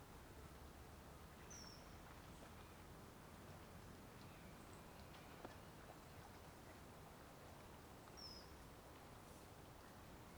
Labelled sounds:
Common Kingfisher (Alcedo atthis)
- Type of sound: call, flight call
- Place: Gmina Milicz (near Ruda Sułowska), Milicz County, Lower Silesian Voivodeship, Poland
- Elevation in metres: 90
- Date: 2020-08-14 16:40
- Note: Large fish-pond complex, Recorder Zoom H1N, no edit